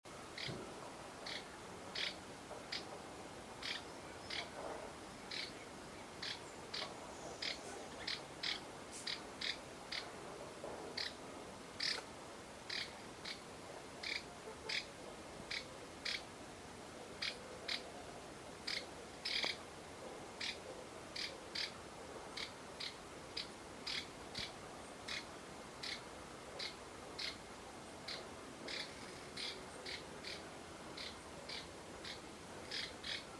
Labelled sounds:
Azara's Spinetail (Synallaxis azarae)
- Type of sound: trill
- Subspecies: media
- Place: Parque Universitario (PUEAR), Universidad Nacional de Loja, Loja, Ecuador
- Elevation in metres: 2300
- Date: 2012-04-28 10:00